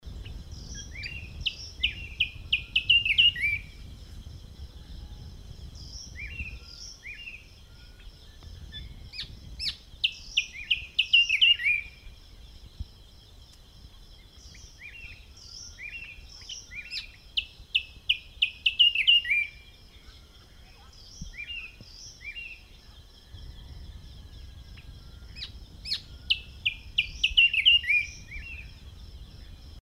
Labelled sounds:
Moustached Grass Warbler (Melocichla mentalis)
- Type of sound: song
- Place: Kinjila, Angola
- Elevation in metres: 1100
- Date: 2019-09-21 16:30